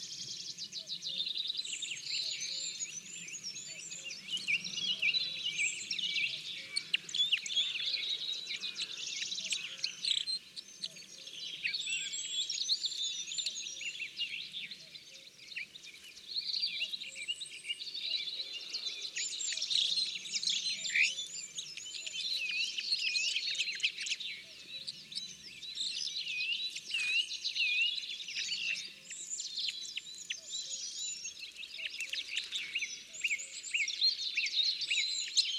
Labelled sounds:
Red Crossbill (Loxia curvirostra)